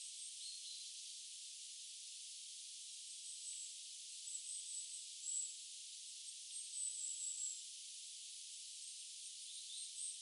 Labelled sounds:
Goldcrest (Regulus regulus)
- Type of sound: call